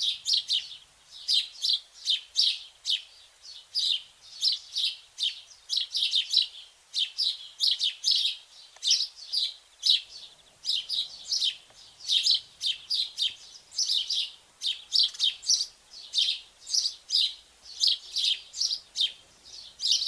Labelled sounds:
House Sparrow (Passer domesticus)